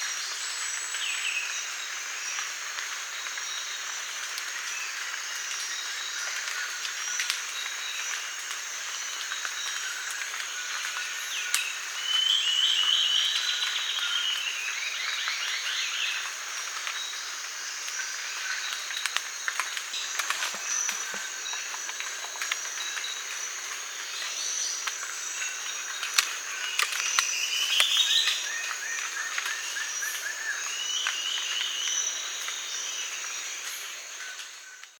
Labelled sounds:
White-cheeked Antbird (Gymnopithys leucaspis)
- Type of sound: song